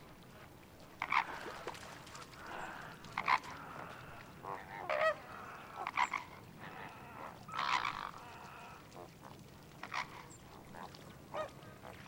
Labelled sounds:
Greater Flamingo (Phoenicopterus roseus)
- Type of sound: call
- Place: Réserve du Pont de Gau, Sainte-Marie-de-la-Mer, France
- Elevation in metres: 0
- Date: 2018-11-08 12:00
- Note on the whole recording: Calls going crescendo from a group of about 20 birds involved in a courtship dance